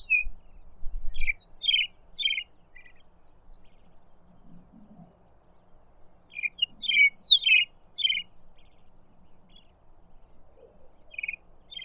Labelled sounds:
Eastern Meadowlark (Sturnella magna)
- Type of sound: song